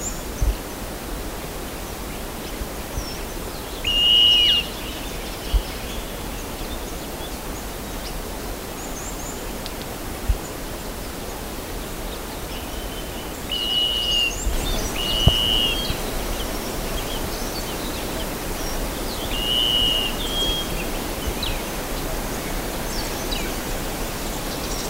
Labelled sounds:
Brubru (Nilaus afer)